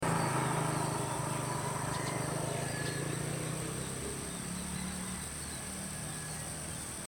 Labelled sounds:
Eurasian Tree Sparrow (Passer montanus)
- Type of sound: call
- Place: Ubud, Kabupaten Gianyar, Bali, Indonesia
- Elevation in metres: 220
- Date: 2011-04-20 16:00
- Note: This audio was from a walk through rice fields in Ubud. I took video of both Scaly-breasted Munia and Javan Munia. I also saw Streaked Weaver and Zitting Cisticola. Not sure which birds made these calls though. Originally uploaded as a mystery until identified as Eurasian Tree Sparrow by a xeno-canto user